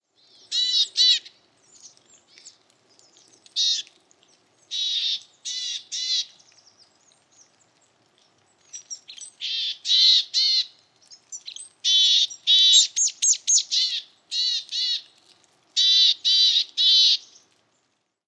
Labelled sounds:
Willow Tit (Poecile montanus)
- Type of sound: call
- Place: Kåddis, Umeå, Västerbottens län, Sweden
- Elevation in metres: 60
- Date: 2022-11-06 13:00